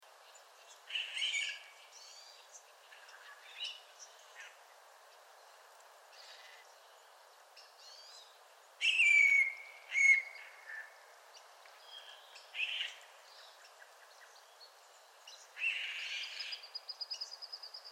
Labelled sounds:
Steller's Jay (Cyanocitta stelleri)
- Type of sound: call, imitation
- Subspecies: macrolopha
- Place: Crest Trail, Chiricahua Mountains, United States
- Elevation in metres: 2600
- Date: 2020-08-25 08:36
- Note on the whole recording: two birds high in pines, giving some hawk-like imitations, then regular calls; much wind in pines; a.k.a. C. s. diademata in some taxonomies